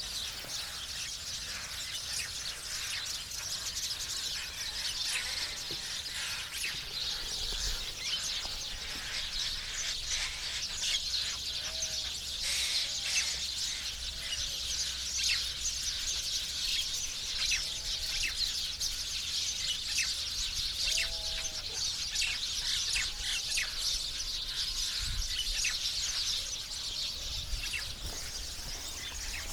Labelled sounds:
House Sparrow (Passer domesticus)
- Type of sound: call